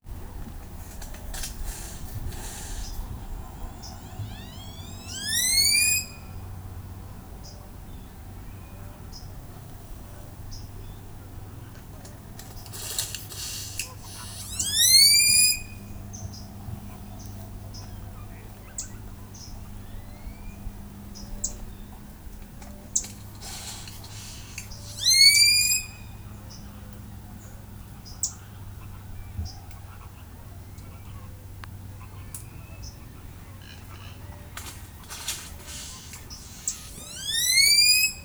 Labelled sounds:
Great-tailed Grackle (Quiscalus mexicanus)
- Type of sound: call, song
- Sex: male
- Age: adult
- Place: Localidad Reserva Estatal El Palmar--Santuario de los Flamencos, Mexico
- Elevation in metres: 0
- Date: 2024-02-10 08:30